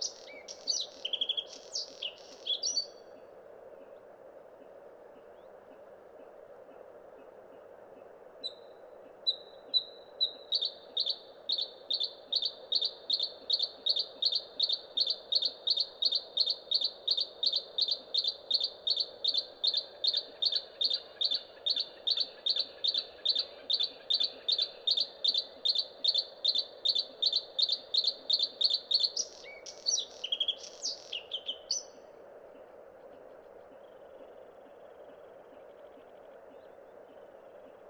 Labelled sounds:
Bluethroat (Luscinia svecica)
- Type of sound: song